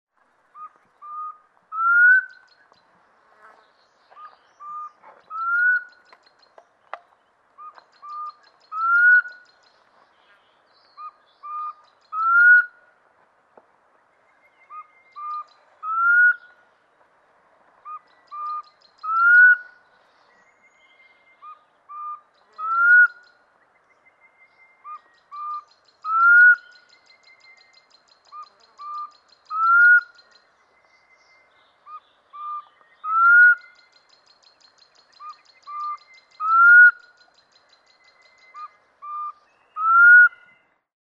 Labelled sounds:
Black Cuckoo (Cuculus clamosus)
- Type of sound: song
- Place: Spioenkop Dam area, Kwazulu-Natal, South Africa
- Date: 2014-10-27 13:00